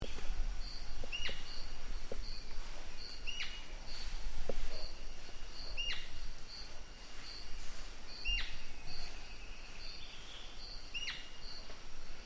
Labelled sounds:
Amazonian Royal Flycatcher (Onychorhynchus coronatus)
- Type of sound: song
- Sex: male
- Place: Cristalino Jungle Lodge, MT, Brazil
- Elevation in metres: 260
- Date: 2011-09-21 06:40
- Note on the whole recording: Natural downslurred notes from bird 12m away, 2m off ground. Recorded near the boat landing for the Serra trail in igapo